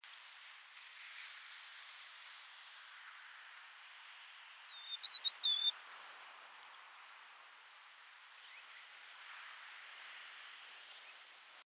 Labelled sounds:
Crested Lark (Galerida cristata)
- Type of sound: call
- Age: adult
- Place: Praja de Faro, Portugal
- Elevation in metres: 0
- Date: 2021-11-03 10:52